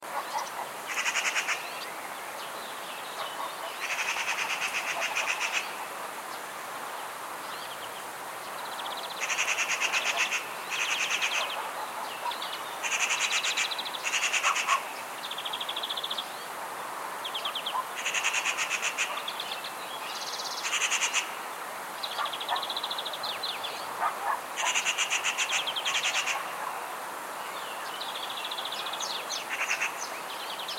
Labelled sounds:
Eurasian Magpie (Pica pica)
- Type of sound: alarm call
- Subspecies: melanotos
- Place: Fontenebro, Collado Villalba, Madrid, Spain
- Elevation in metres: 980
- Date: 2009-06-28 21:00